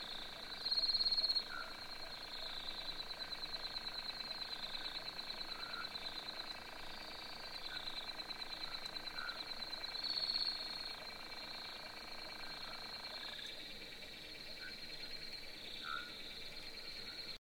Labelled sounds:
Rufous-cheeked Nightjar (Caprimulgus rufigena)
- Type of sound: call